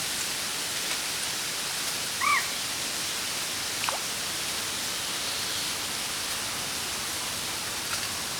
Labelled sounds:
Common Moorhen (Gallinula chloropus)
- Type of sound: call
- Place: Santiago (near Tavira), Tavira, Faro, Portugal
- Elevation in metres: 10
- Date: 2019-04-04 19:59